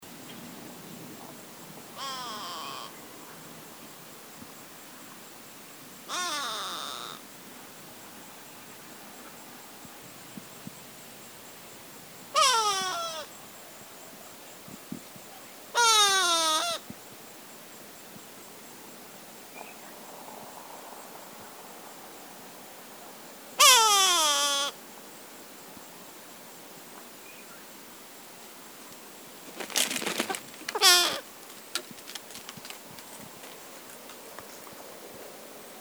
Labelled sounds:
Grey Go-away-bird (Crinifer concolor)
- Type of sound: call
- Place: Mjejane Private Game Reserve, Hectorspruit, Mpumalanga, South Africa
- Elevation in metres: 220
- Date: 2017-07-06 16:00
- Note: Rather comical "go-away" calls from this quintessential bushveld species. One of the birds sounds rather strange - a youngster perhaps? Towards the end of the clip they are crashing around in the canopy, dislodging loose twigs